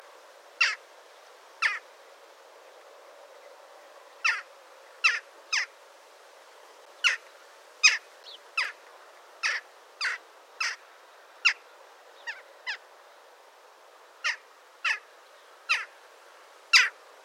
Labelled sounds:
Western Jackdaw (Coloeus monedula)
- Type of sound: call
- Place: La janda, Barbate, Spain
- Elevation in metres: 100
- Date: 2017-09-30 11:00
- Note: Flock of ab 50 birds present mixing with Glossy ibis, Zoom H5 and Telinga stereo